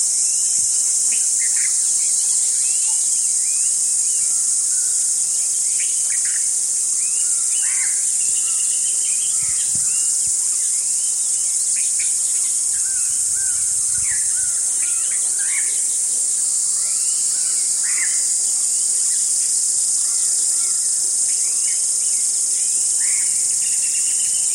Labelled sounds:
Black-hooded Oriole (Oriolus xanthornus)
- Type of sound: call
- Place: Kalavande, Chiplun, India
- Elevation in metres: 130
- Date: 2011-05-01 09:25